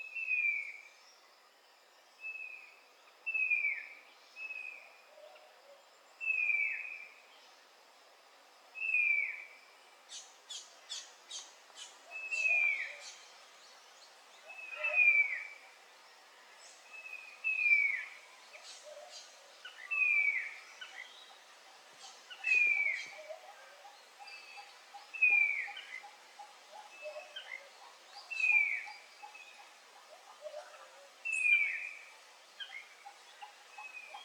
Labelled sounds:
Slaty-capped Shrike-Vireo (Vireolanius leucotis)
- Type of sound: song